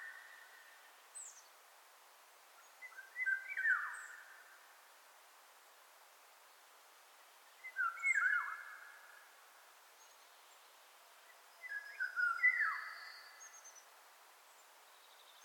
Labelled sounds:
Eurasian Golden Oriole (Oriolus oriolus)